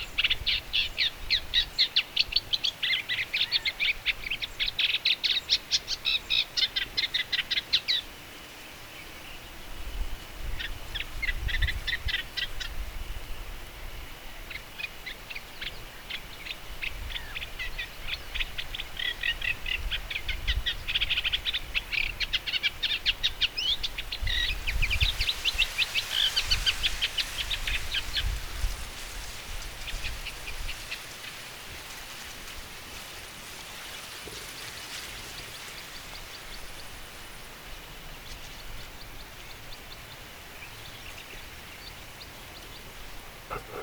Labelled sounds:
Moustached Warbler (Acrocephalus melanopogon)
- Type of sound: song